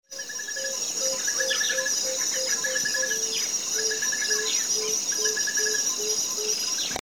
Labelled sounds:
Speckled Tinkerbird (Pogoniulus scolopaceus)
- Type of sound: song
- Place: Chimp's Nest, Kibale Forest, Uganda
- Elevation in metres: 1250
- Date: 2010-08-09 15:30